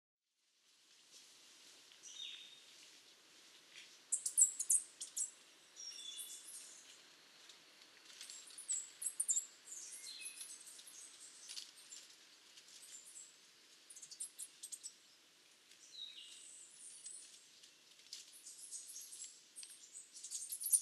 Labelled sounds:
Black-cheeked Warbler (Basileuterus melanogenys)
- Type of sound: call, song
- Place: Sendero los Quetzales (Cerro Punta side), Panama
- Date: 2015-03-02 9:00